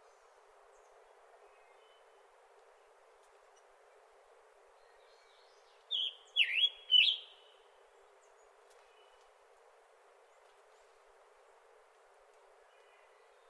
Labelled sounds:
Scarlet Tanager (Piranga olivacea)
- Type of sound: song